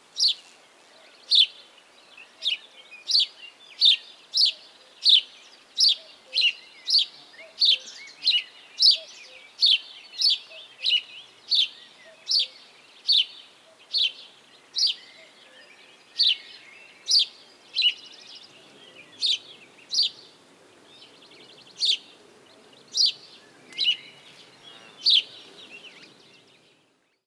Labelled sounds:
Italian Sparrow (Passer italiae)
- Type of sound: song